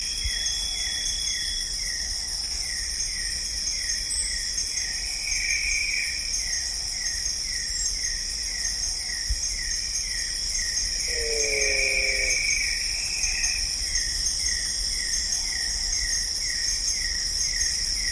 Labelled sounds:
Bonaparte's Nightjar (Caprimulgus concretus)
- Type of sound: song
- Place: Sumatra, Way Kambas, Indonesia
- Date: 2002-04-27
- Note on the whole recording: Previously published on AVoCet as AV4915. Certainty: 100%. ID determined by: seen. GPS: GeoHack